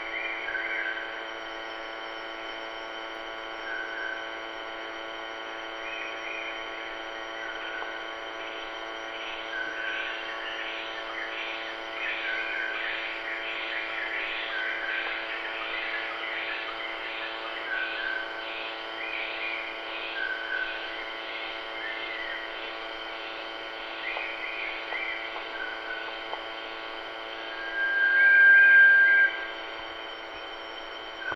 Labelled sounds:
Rail-babbler (Eupetes macrocerus)
- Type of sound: song